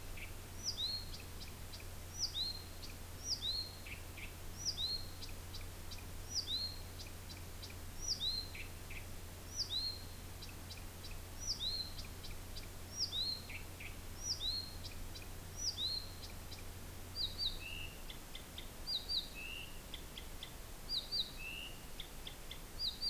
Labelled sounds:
Blyth's Reed Warbler (Acrocephalus dumetorum)
- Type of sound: song
- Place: Lau bygdegård, Gotland, Gotlands län, Sweden
- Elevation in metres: 10
- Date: 2019-05-30 00:45